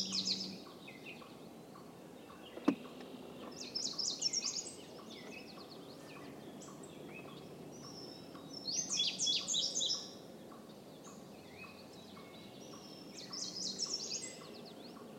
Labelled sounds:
Indigo Bunting (Passerina cyanea)
- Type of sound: song